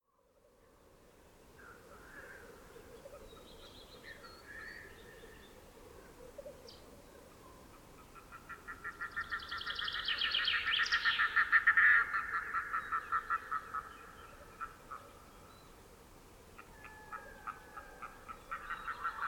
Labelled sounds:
Red-throated Loon (Gavia stellata)
- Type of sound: flight call, song
- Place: Malå Municipality, Västerbottens län, Sweden
- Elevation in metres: 380
- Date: 2020-05-26 22:00